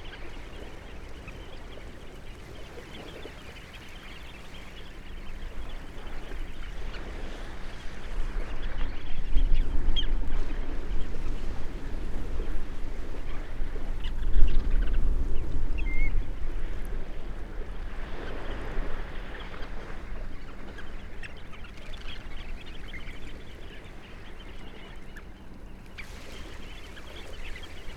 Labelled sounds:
Sanderling (Calidris alba)
- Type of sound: call